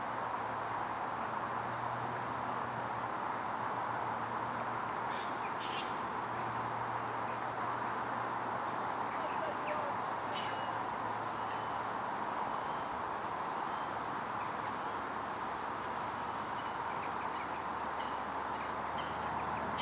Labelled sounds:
Black-headed Gull (Chroicocephalus ridibundus)